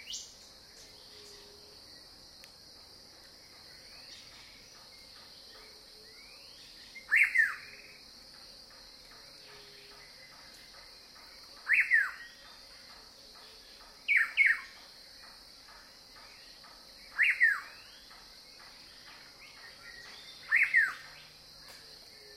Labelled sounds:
Rosy Thrush-tanager (Rhodinocichla rosea)
- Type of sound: song